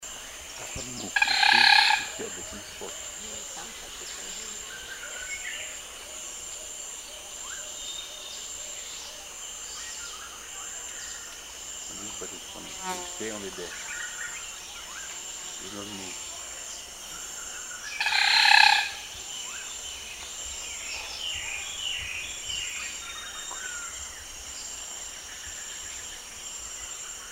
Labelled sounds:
Grey-headed Broadbill (Smithornis sharpei)
- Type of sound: song
- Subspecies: zenkeri
- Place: Mankon Sacred Forest, Mankon, Cameroon
- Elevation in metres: 1300
- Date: 2012-04-03